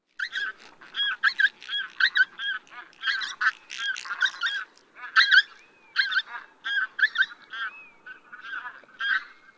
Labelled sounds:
Pink-footed Goose (Anser brachyrhynchus)
- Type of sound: call
- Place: Moedrudalur, Iceland
- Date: 2015-07-02
- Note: AD